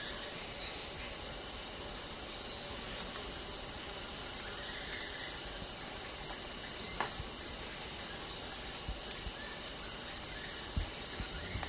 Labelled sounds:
Plain-brown Woodcreeper (Dendrocincla fuliginosa)
- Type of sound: song